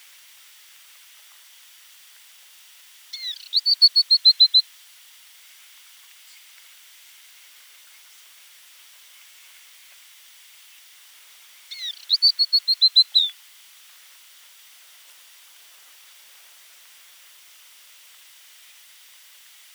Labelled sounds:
Asian Desert Warbler (Curruca nana)
- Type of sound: song